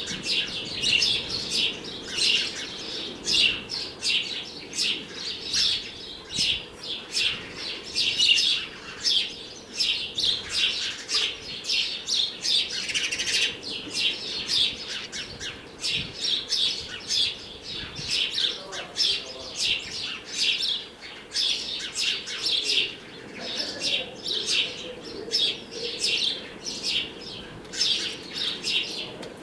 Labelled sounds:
House Sparrow (Passer domesticus)
- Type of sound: call